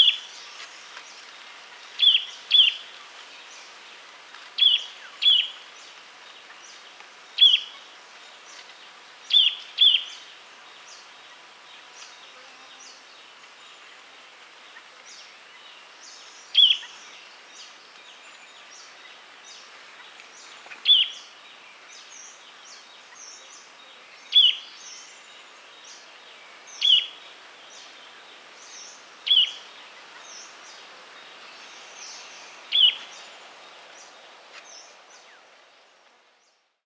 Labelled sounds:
Hill Prinia (Prinia superciliaris)
- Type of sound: song